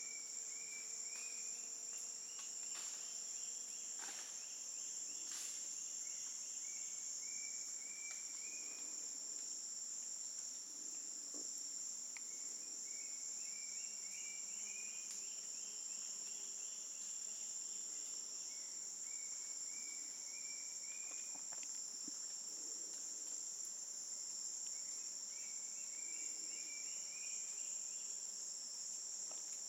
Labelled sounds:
Wing-banded Antbird (Myrmornis torquata)
- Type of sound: song
- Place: Cabo Frio, Amazonas, Brazil
- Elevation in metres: 140
- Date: 2018-06-29 08:44